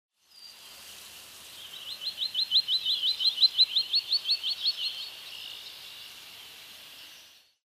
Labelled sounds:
Spotted Sandpiper (Actitis macularius)
- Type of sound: flight call
- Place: Bolton Flats Wildlife Management Area, Massachusetts, United States
- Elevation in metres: 70
- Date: 2012-05-16 14:48